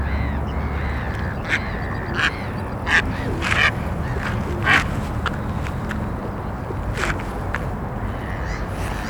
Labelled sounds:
Mallard (Anas platyrhynchos)
- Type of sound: flight call
- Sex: female
- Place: Biel/Bienne, Biel, Bern, Switzerland
- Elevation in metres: 440
- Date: 2014-12-24 14:05